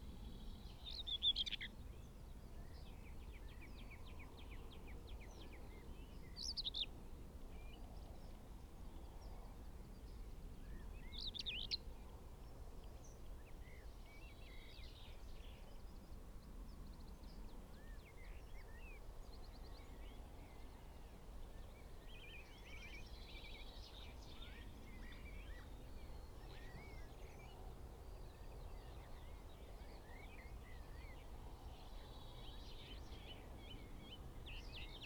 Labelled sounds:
Common Whitethroat (Curruca communis)
- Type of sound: song